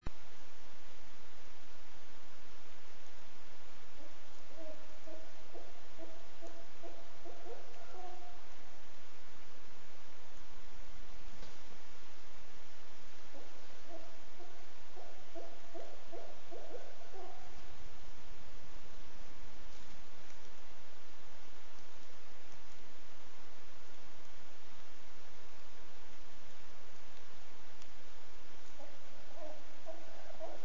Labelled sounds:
Barred Owl (Strix varia)
- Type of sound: call, song, wing beats
- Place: VOG SF 2023F, Lincoln County, Oregon, United States
- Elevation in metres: 600
- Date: 2023-09-04 06:11